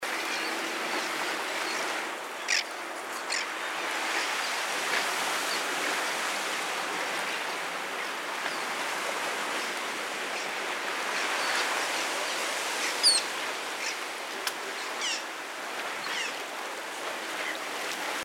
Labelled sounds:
White-fronted Tern (Sterna striata)
- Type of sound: call
- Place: South Bay, approx 7 km S, near Kaikoura, South Island, New Zealand
- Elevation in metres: -30
- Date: 2015-11-20 11:30